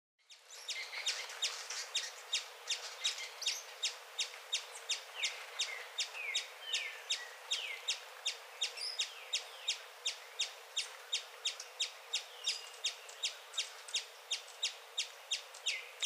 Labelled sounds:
Sombre Hummingbird (Eupetomena cirrochloris)
- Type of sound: call
- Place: Sao Jose dos Campos, state of Sao Paulo, Brazil
- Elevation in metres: 700
- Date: 2014-09-14 11:30